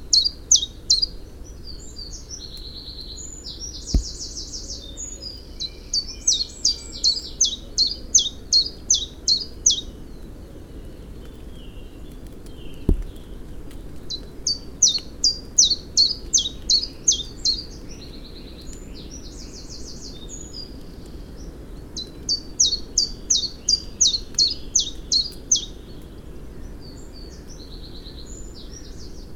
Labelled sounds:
Common Chiffchaff (Phylloscopus collybita)
- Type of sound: song